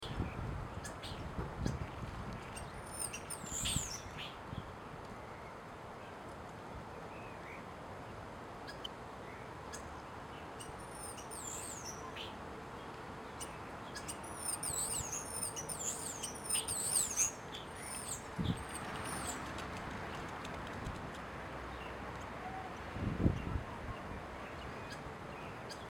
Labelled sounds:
Common Starling (Sturnus vulgaris)
- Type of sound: call
- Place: Coburg, Victoria, Australia
- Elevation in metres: 60
- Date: 2012-06-23 10:00